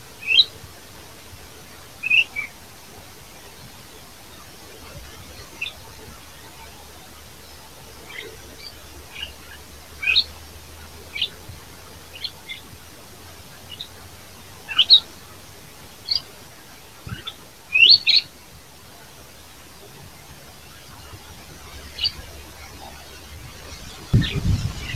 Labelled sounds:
Great Grey Shrike (Lanius excubitor)
- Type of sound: song